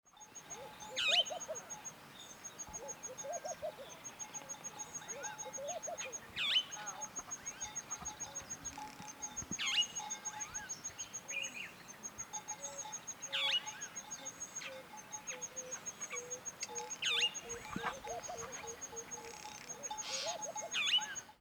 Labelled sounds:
Lesser Blue-eared Starling (Lamprotornis chloropterus)
- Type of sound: song
- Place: Tartar Falls, West Pokot County, Kenya
- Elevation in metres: 1800
- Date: 2018-11-09 11:30